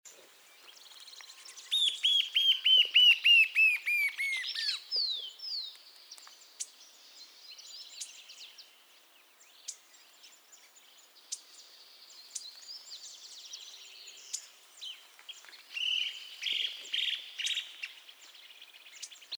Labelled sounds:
Narrow-billed Woodcreeper (Lepidocolaptes angustirostris)
- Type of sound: song
- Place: Presa near Comarapa, Santa Cruz, Bolivia
- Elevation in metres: 1700
- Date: 2012-12-31 06:30
- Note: Two vocalizations from the same individual as it foraged in small trees in deciduous scrub-woodland near shore of reservoir. Edited to remove competing vocalizations